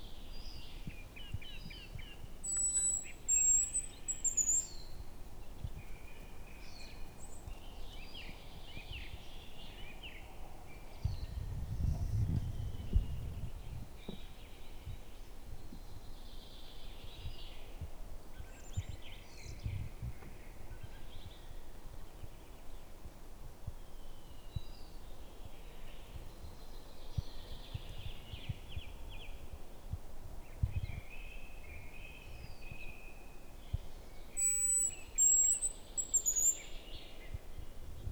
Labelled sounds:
Hazel Grouse (Tetrastes bonasia)
- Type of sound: song
- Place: Pöytyä (near Kolinummi), Loimaa, Varsinais-Suomi, Finland
- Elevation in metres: 70
- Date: 2023-05-07 20:51